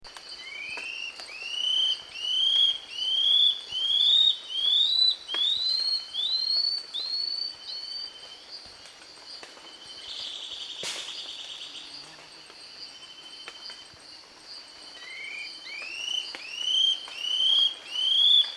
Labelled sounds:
Xingu Scale-backed Antbird (Willisornis vidua)
- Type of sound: song
- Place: Cristalino Jungle Lodge, MT, Brazil
- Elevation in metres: 260
- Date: 2013-09-11 06:00
- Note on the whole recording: Calling from understory of Terra Firme forest